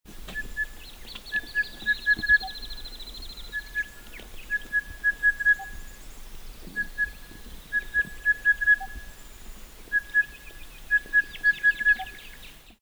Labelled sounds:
Crested Bellbird (Oreoica gutturalis)
- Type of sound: call
- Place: Euabalong, New South Wales, Australia
- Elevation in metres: 170
- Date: 2012-09-30 08:30
- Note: Mallee regrowth. 'Old Wheat Field' area in Nombinnie Reserve